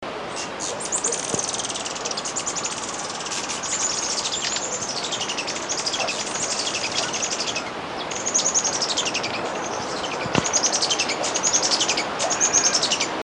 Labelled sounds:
Black-tailed Trainbearer (Lesbia victoriae)
- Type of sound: song
- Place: Cusco surroundings - Tayankani, Peru
- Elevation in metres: 3350
- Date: 2007-07-28 06:30